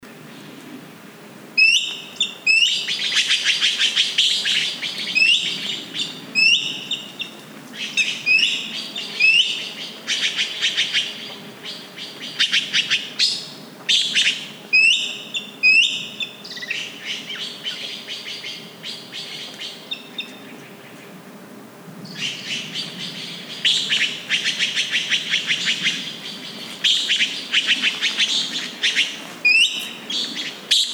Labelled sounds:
Red-billed Blue Magpie (Urocissa erythroryncha)
- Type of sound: call
- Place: Dongzhai Nature Reserve (disused road through forest), Henan Province, China
- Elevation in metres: 280
- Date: 2014-06-17 08:37